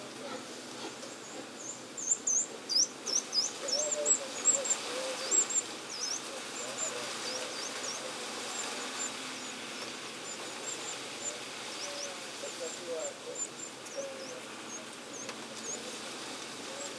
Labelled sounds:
Coal Tit (Periparus ater)
- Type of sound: call
- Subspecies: britannicus
- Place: Knott End-on-Sea, Fylde, Lancashire, England, United Kingdom
- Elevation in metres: 0
- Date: 2018-10-10 12:02